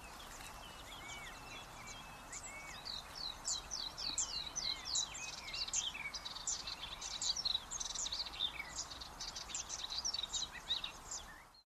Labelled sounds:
Melodious Warbler (Hippolais polyglotta)
- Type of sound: song